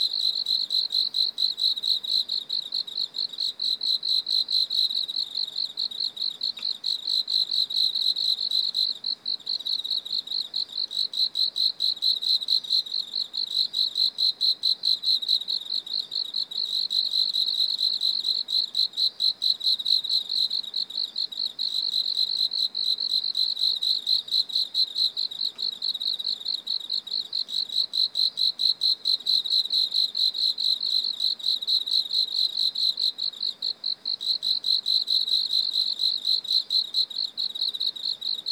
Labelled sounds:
Japanese burrowing cricket (Velarifictorus micado)
- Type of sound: calling song